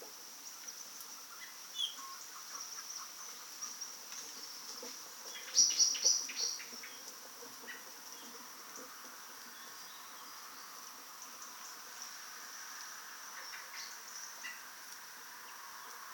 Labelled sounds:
Eurasian Bullfinch (Pyrrhula pyrrhula)